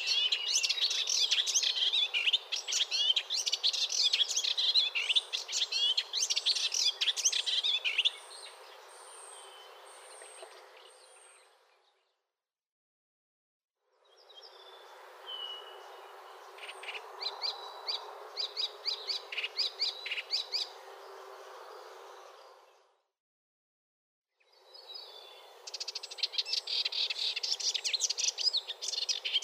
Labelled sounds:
Melodious Warbler (Hippolais polyglotta)
- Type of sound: song